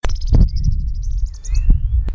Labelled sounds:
Eastern Meadowlark (Sturnella magna)
- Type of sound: call
- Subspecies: alticola
- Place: Capellades Near Cartago, Costa Rica
- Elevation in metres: 1000
- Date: 2022-04-10 12:30